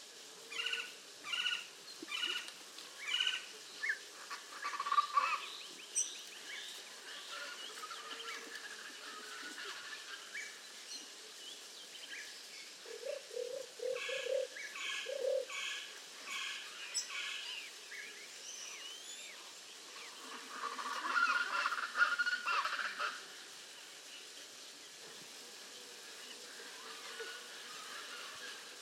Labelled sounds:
Russet-crowned Motmot (Momotus mexicanus)
- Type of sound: call